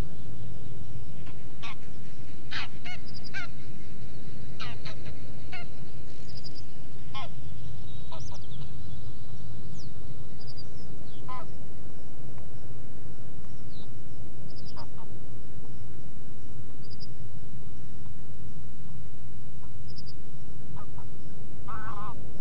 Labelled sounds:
Greylag Goose (Anser anser)
- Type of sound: flight call